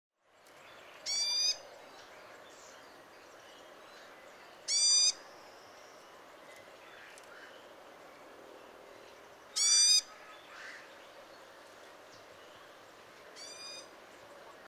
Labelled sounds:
Grey-backed Camaroptera (Camaroptera brevicaudata)
- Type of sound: call
- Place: Abuko Nature Reserve, Gambia
- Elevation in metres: 10
- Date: 2018-06-19 10:30